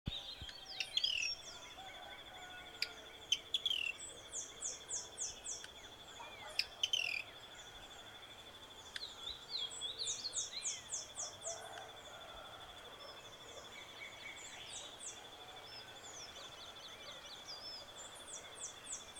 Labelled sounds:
Pearly-vented Tody-Tyrant (Hemitriccus margaritaceiventer)
- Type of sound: song
- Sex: male
- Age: adult
- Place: Foz do Iguaçu, Foz do Iguaçu, Paraná, Brazil
- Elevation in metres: 180
- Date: 2020-09-20 06:37